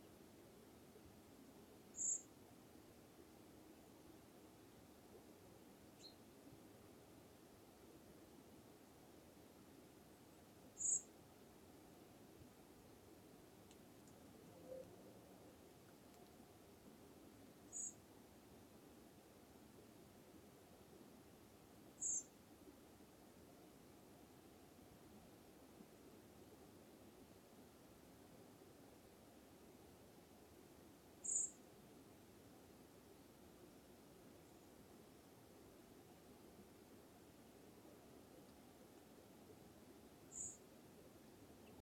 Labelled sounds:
Common Blackbird (Turdus merula)
- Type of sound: call